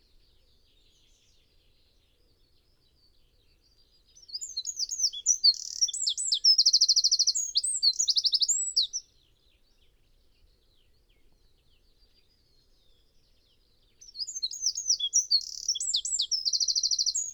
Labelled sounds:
Eurasian Wren (Troglodytes troglodytes)
- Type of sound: song